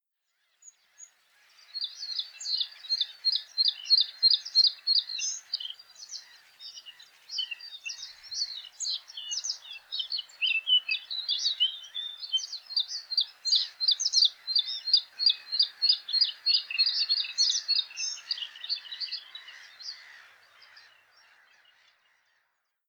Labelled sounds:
Bluethroat (Luscinia svecica)
- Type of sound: song
- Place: Rieselfelder, Münster, Nordrhein-Westfalen, Germany
- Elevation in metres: 50
- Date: 2017-05-07 13:38